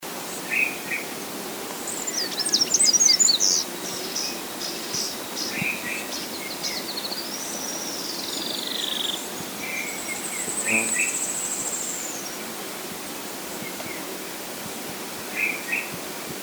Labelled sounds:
Brown Tinamou (Crypturellus obsoletus)
- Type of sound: song
- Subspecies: punensis
- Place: Cochabamba: near Mirador de Carahuasi 1, Bolivia
- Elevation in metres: 2930
- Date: 2023-01-27 07:13